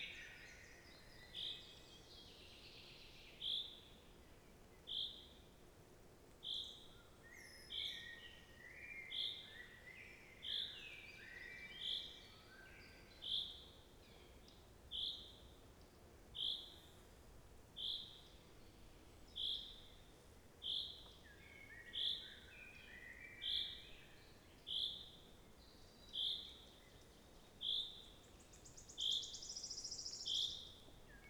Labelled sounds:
Wood Warbler (Phylloscopus sibilatrix)
- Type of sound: song